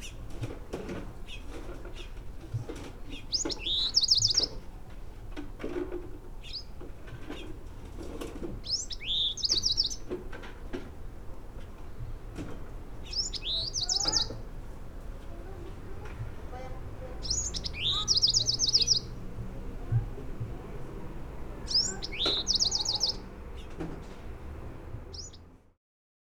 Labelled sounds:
Bewick's Wren (Thryomanes bewickii)
- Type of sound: song